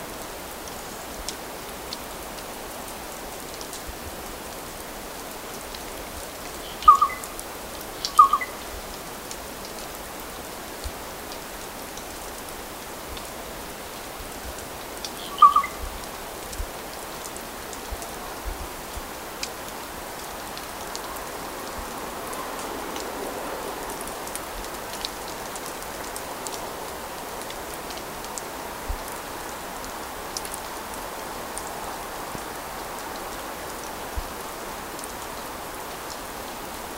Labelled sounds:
Northern Raven (Corvus corax)
- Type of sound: call